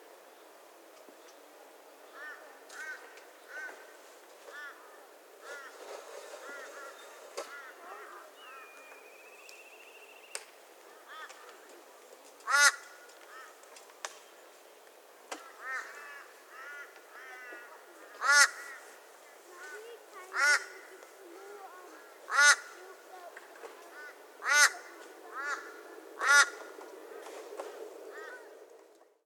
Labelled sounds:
Torresian Crow (Corvus orru)
- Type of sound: call